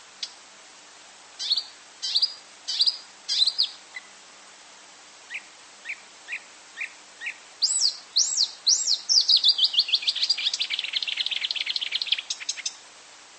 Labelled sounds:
Marsh Warbler (Acrocephalus palustris)
- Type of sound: song